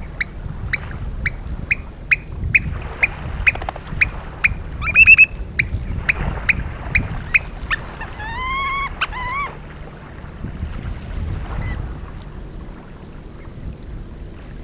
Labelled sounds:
Eurasian Oystercatcher (Haematopus ostralegus)
- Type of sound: call